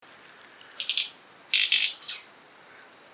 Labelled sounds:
White-bearded Manakin (Manacus manacus)
- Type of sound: call, song
- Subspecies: gutturosus
- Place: ESEC de Murici, Murici-AL, Alagoas, Brazil
- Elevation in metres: 600
- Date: 2022-01-12 14:58